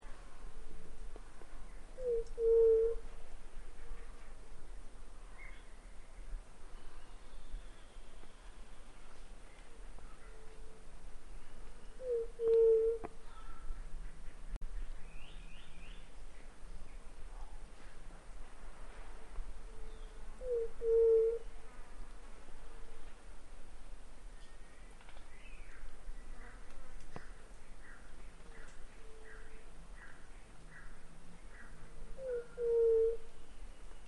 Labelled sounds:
White-tipped Dove (Leptotila verreauxi)
- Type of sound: song
- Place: Pantanal Wildlife Center, MT, Brazil
- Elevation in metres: 110
- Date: 2011-09-02 10:56
- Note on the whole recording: Natural song and wing flutter from a bird on the forest floor 5-7 m away. Habitat is tropical deciduous woodland